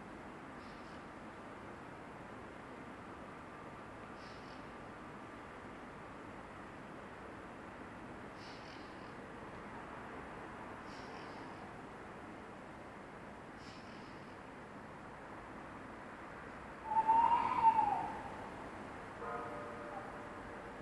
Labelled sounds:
Tawny Owl (Strix aluco)